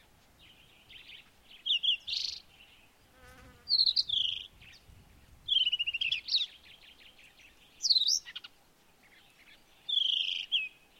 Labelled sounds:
Rufous-tailed Scrub Robin (Cercotrichas galactotes)
- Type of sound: song
- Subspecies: minor
- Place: Parc du W, Tillabéri Region, Niger
- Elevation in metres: 200
- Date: 2018-12-13 10:00
- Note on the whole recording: Singing from the top of a bare tree